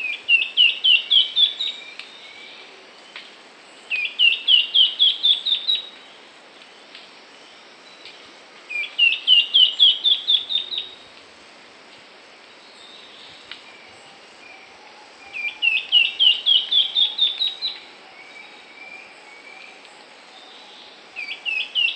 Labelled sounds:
Long-winged Antwren (Myrmotherula longipennis)
- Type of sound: song